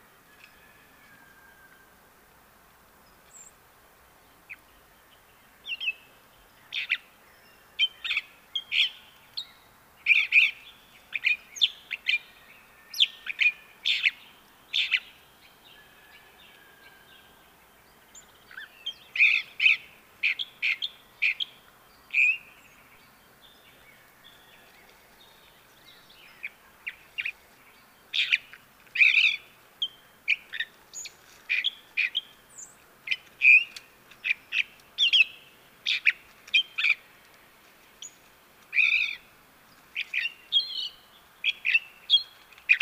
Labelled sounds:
California Thrasher (Toxostoma redivivum)
- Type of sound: song